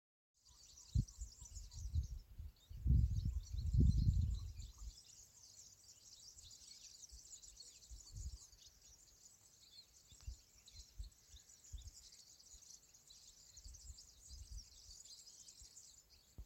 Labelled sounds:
European Serin (Serinus serinus)
- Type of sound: song
- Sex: male
- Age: adult
- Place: San Giovanni in Fiore, Province of Cosenza, Calabria, Italy
- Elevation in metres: 600
- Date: 2020-12-11 13:35